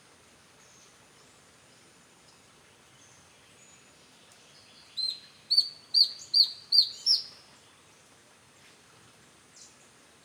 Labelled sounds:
Magdalena Antbird (Sipia palliata)
- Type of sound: song